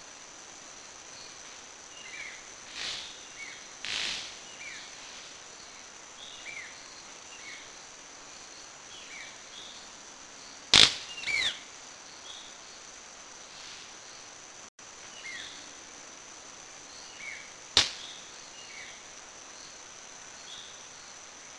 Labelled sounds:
Golden-collared Manakin (Manacus vitellinus)
- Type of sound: call